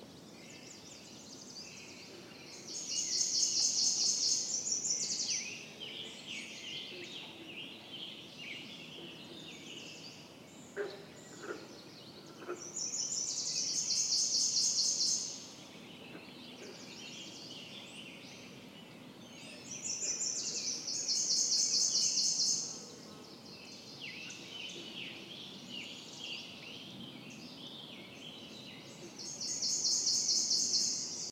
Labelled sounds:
Prothonotary Warbler (Protonotaria citrea)
- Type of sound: song